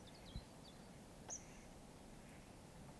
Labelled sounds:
Eurasian Coot (Fulica atra)
- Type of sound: call
- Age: adult
- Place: Trunvel, Tréogat, Finistere, Brittany, France
- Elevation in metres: 0
- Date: 2022-03-04 20:23